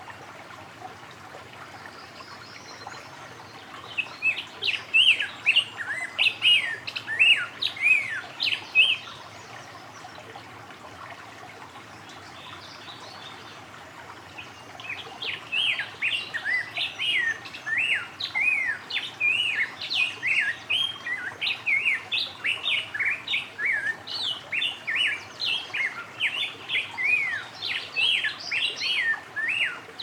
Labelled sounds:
Black-headed Grosbeak (Pheucticus melanocephalus)
- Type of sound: song